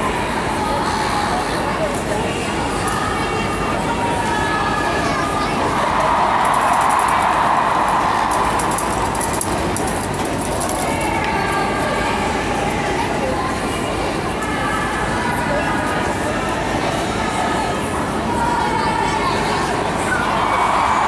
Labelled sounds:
Silver Gull (Chroicocephalus novaehollandiae)
- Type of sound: call